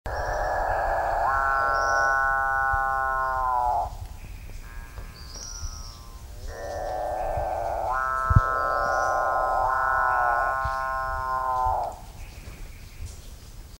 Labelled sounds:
Capuchinbird (Perissocephalus tricolor)
- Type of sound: song
- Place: Karanambo Lodge, Guyana
- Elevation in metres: 100
- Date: 2012-01-16 11:00
- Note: Karanambo